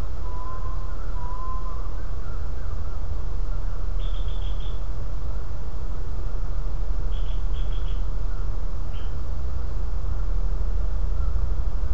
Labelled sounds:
Black Tinamou (Tinamus osgoodi)
- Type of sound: song